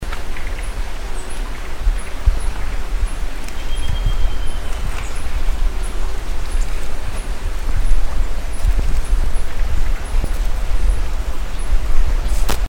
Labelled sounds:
Slaty-crowned Antpitta (Grallaricula nana)
- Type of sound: song
- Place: Reserva Natural Mesenia - Paramillo, Colombia
- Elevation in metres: 2100
- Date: 2012-02-16 07:55